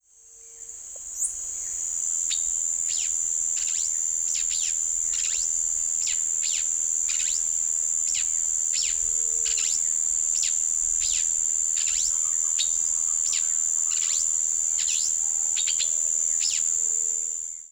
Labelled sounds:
Silver-beaked Tanager (Ramphocelus carbo)
- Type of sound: song
- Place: Ramal Pau de Rosa, Manaus, Amazonas, Brazil
- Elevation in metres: 90
- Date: 2019-04-04 16:25
- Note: Dense bush just by human settlement